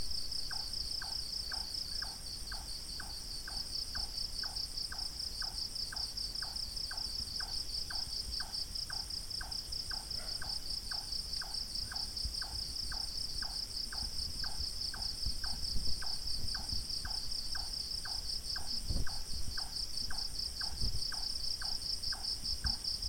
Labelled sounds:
Large-tailed Nightjar (Caprimulgus macrurus)
- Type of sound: song
- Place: SAFE project, Sabah, Borneo, Malaysia
- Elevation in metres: 150
- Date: 2019-12-03 18:22
- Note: Recorded behind resthouse at oil palm estate Benta